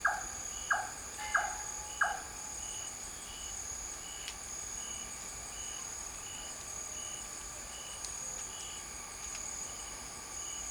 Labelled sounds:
Large-tailed Nightjar (Caprimulgus macrurus)
- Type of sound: song
- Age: adult
- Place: Petchaburi, Kaeng Krachan, Kum Nang Phaya Resort and environment, Thailand
- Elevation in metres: 220
- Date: 2023-02-08 18:48